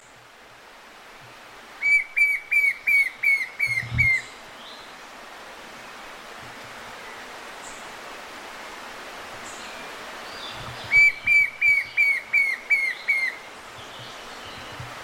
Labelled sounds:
White-shouldered Fire-eye (Pyriglena leucoptera)
- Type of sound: song
- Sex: male
- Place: Reserva Biológica do Aguaí, Nova Veneza, Santa Catarina, Brazil
- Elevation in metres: 320
- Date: 2013-11-18 15:00